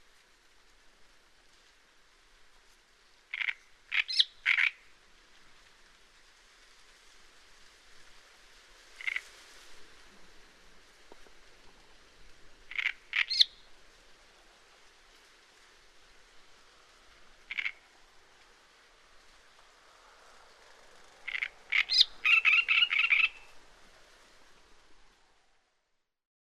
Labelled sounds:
Great Reed Warbler (Acrocephalus arundinaceus)
- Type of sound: song